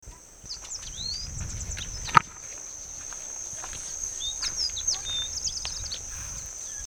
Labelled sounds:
Papyrus Canary (Crithagra koliensis)
- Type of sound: song
- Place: Lake Kanyaboli, Siaya, Kenya
- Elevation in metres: 1100
- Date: 2020-03-04 09:00